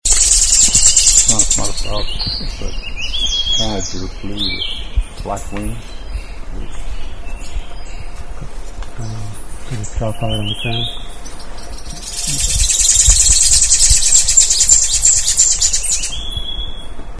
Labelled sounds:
Oleaginous Hemispingus (Sphenopsis frontalis)
- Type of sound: song
- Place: FARALLON DE MEDINA, Colombia
- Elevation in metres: 2200
- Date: 2009-04-16 02:00